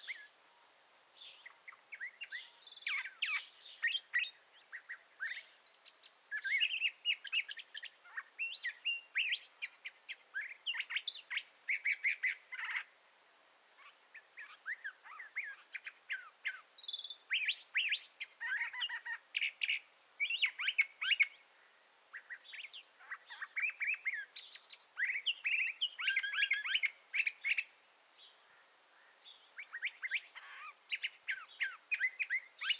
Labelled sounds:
Curve-billed Thrasher (Toxostoma curvirostre)
- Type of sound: song